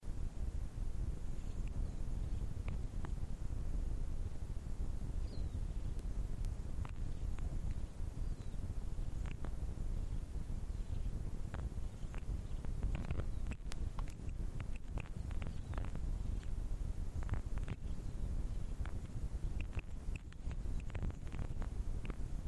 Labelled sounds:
Anteater Chat (Myrmecocichla aethiops)
- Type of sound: call
- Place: Hell's Gate NP, Lake Naivasha, Kenya
- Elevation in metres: 2000
- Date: 2014-04-21 12:30